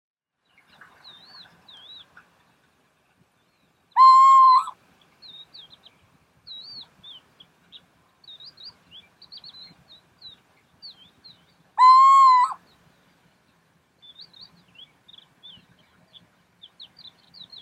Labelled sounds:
Little Owl (Athene noctua)
- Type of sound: call
- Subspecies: lilith
- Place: Inland Sea, Khor Al-Udaid, Qatar
- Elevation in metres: 0
- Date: 2014-10-31 07:30